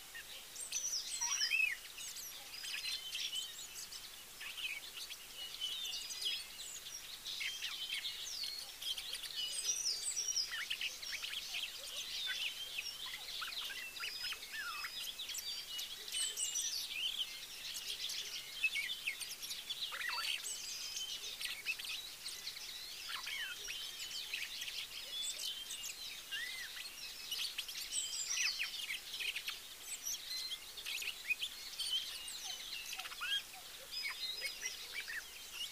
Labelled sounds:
Common Linnet (Linaria cannabina)